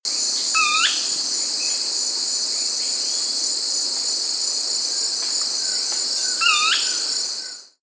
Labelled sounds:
Brownish Twistwing (Cnipodectes subbrunneus)
- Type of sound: call
- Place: Reserva Natural Palmarí, Rio Javarí, AM, Brazil
- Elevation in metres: 80
- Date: 2018-08-04 10:00